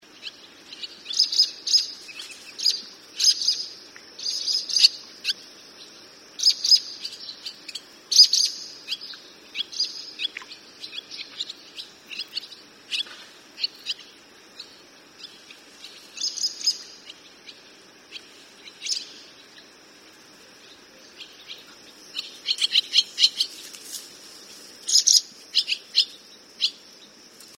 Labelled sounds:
Barn Swallow (Hirundo rustica)
- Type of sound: flight call
- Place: Torres de Segre, Segrià, Catalunya, Spain
- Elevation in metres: 120
- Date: 2021-07-24 21:30